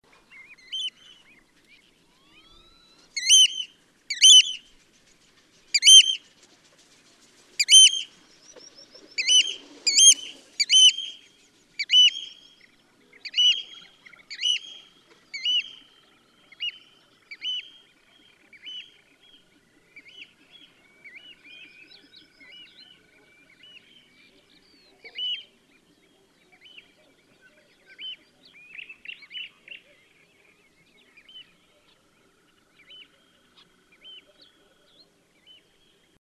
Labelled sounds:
Eurasian Oystercatcher (Haematopus ostralegus)
- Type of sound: call, flight call
- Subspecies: longipes
- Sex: male
- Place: Sarnens'kyi district, Rivnens'ka oblast, Ukraine
- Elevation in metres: 150
- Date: 2015-05-04 18:00
- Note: Two probably males in conflict flight